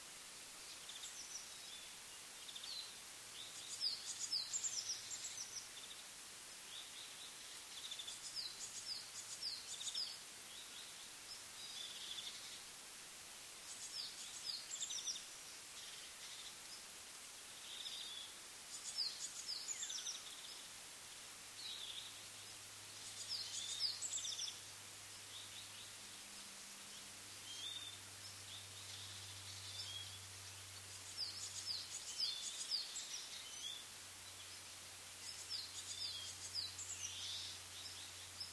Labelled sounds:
Eurasian Blue Tit (Cyanistes caeruleus)
- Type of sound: song